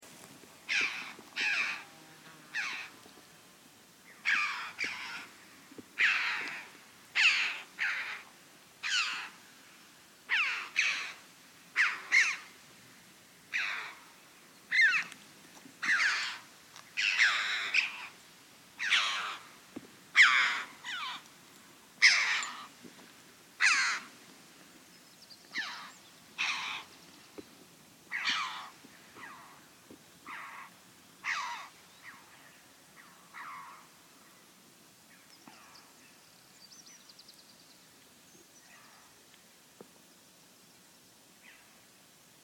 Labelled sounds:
Red-billed Chough (Pyrrhocorax pyrrhocorax)
- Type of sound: call, flight call
- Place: Sierra de Cádiz (near Grazalema), Cádiz, Andalucía, Spain
- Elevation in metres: 1100
- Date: 2017-02-17 12:00